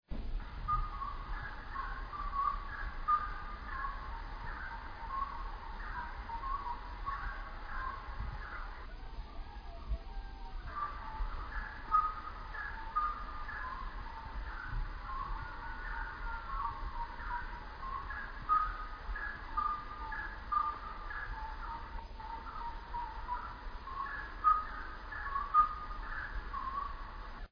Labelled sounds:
Grey-cowled Wood Rail (Aramides cajaneus)
- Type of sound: call, song
- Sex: female, male
- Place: Palma Sola, Santa Bárbara Department, Jujuy, Argentina
- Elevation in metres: 900
- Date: 2006-11-16 07:00
- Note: Calls (duets) of a pair of woodrails. Found in open woodland along an irrigation channel south of Palma Sola, near the Reserva Provincial Las Lancitas